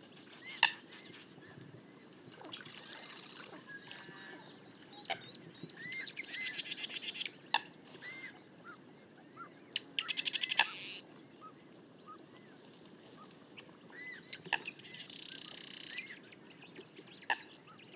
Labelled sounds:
Pied-billed Grebe (Podilymbus podiceps)
- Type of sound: song